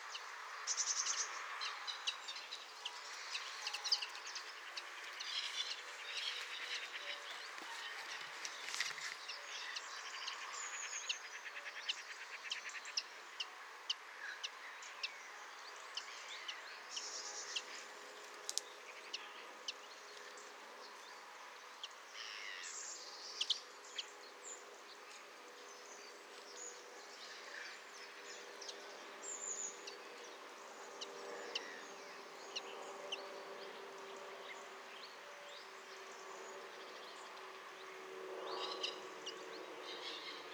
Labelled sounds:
Common Chiffchaff (Phylloscopus collybita)
- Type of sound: alarm call, call
- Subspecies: tristis
- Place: Herblay, Val-d'Oise, Île-de-France, France
- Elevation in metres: 20
- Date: 2021-12-19 09:00